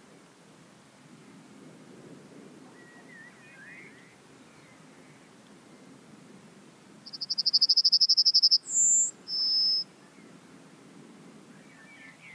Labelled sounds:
Yellowhammer (Emberiza citrinella)